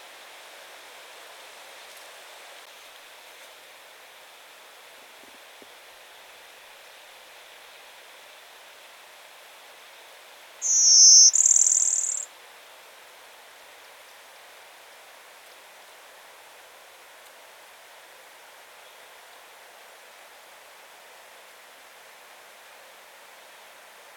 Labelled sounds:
Blue-winged Warbler (Vermivora cyanoptera)
- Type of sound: song